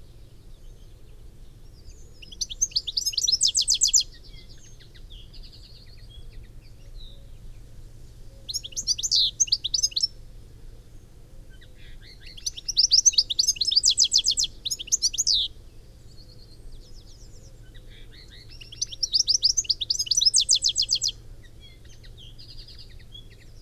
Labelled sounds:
European Goldfinch (Carduelis carduelis)